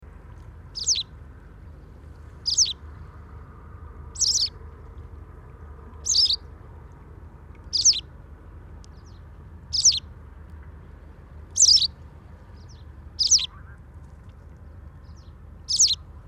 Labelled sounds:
White Wagtail (Motacilla alba)
- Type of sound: call
- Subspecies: alba
- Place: Sande, Sandsöy, Möre og Romsdal, Norway
- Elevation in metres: 3
- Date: 2011-04-23